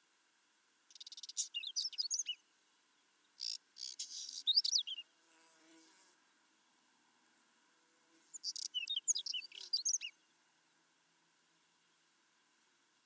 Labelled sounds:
Whinchat (Saxicola rubetra)
- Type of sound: song